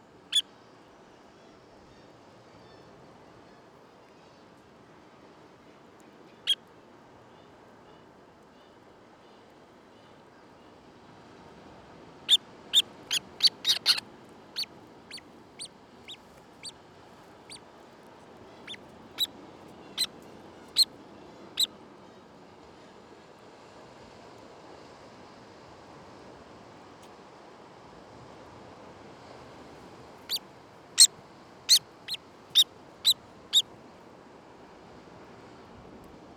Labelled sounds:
Black-legged Kittiwake (Rissa tridactyla)
- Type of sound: begging call
- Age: nestling
- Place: Northumberland, England, United Kingdom
- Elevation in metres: 10
- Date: 2008-06-18 12:00
- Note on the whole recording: 1w old, very close, mic in nest